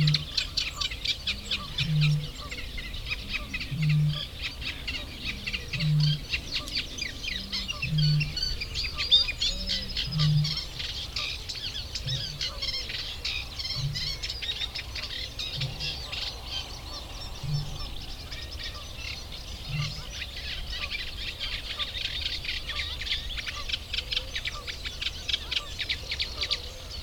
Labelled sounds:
Eurasian Reed Warbler (Acrocephalus scirpaceus)
- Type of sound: song